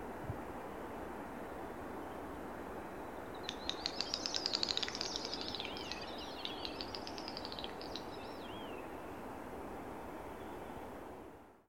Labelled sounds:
Great Snipe (Gallinago media)
- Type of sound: song